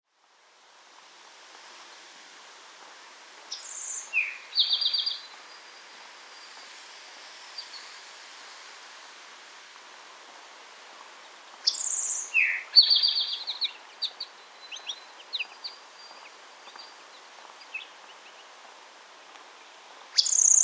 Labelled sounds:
Eastern Towhee (Pipilo erythrophthalmus)
- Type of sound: alarm call, call, song
- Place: Godmanchester, Le Haut-Saint-Laurent, Québec, Canada
- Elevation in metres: 100
- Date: 2016-06-19 07:55